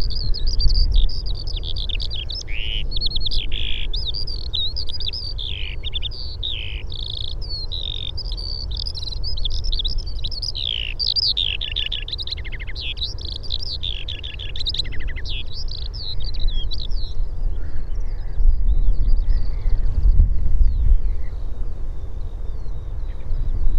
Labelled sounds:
Eurasian Skylark (Alauda arvensis)
- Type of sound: song